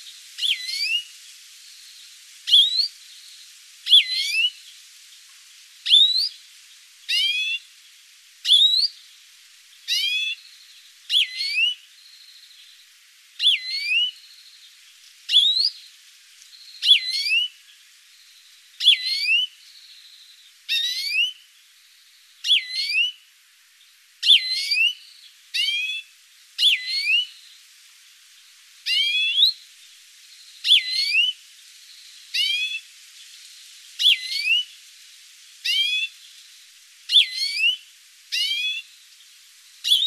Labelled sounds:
European Greenfinch (Chloris chloris)